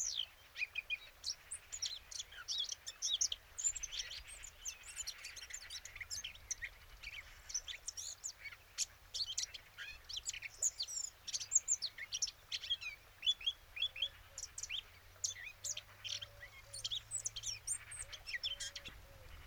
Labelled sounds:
Eurasian Blackcap (Sylvia atricapilla)
- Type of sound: song